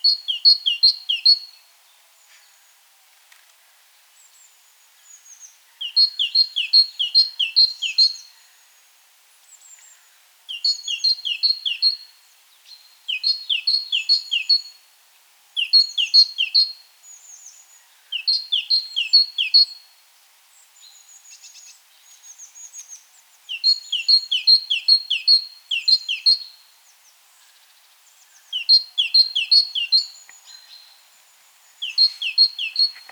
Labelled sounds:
Great Tit (Parus major)